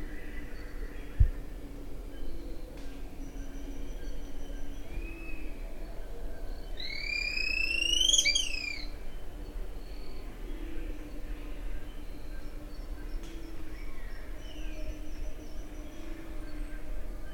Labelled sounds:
White-crested Spadebill (Platyrinchus platyrhynchos)
- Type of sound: song